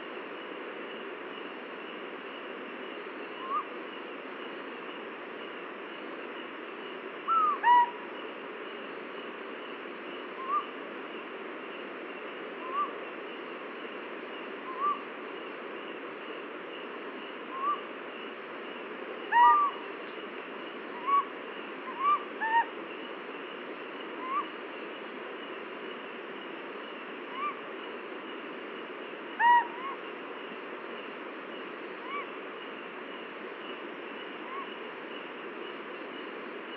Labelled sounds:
Rinjani Scops Owl (Otus jolandae)
- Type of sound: call
- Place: Batu Layar, Kabupaten Lombok Barat, Nusa Tenggara Barat, Indonesia
- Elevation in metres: 80
- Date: 2017-06-22 01:30